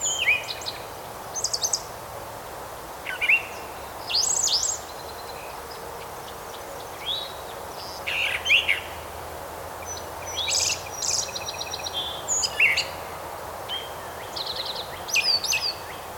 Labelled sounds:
Brown Thrasher (Toxostoma rufum)
- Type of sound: song